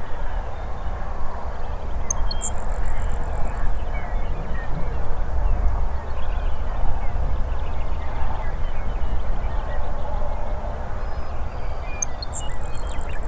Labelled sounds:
Grasshopper Sparrow (Ammodramus savannarum)
- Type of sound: song